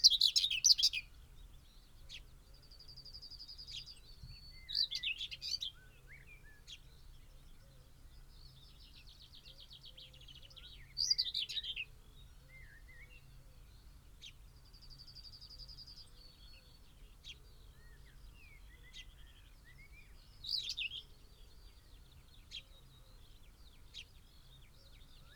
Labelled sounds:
Common Whitethroat (Curruca communis)
- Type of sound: song